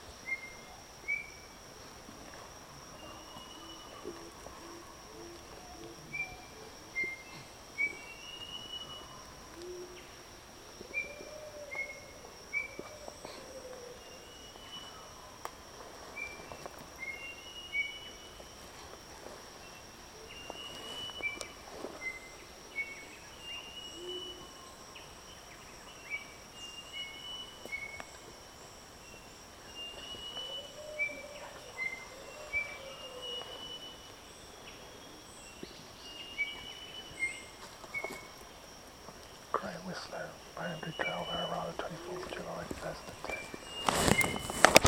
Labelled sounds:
Grey Whistler (Pachycephala simplex)
- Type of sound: call